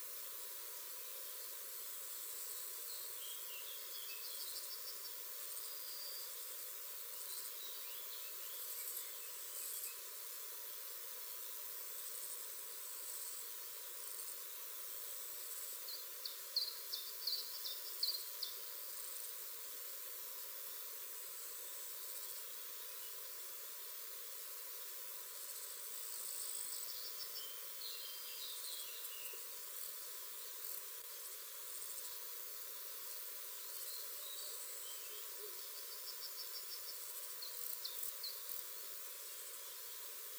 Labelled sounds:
Common Chiffchaff (Phylloscopus collybita)
- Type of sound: song